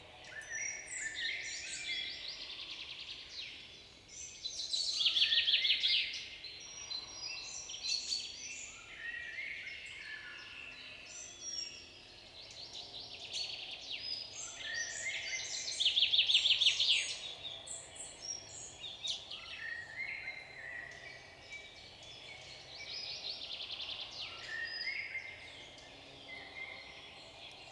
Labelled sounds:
Common Chaffinch (Fringilla coelebs)
- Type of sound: song